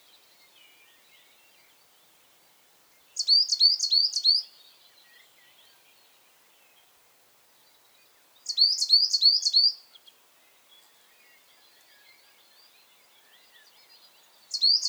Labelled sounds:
Coal Tit (Periparus ater)
- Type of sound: song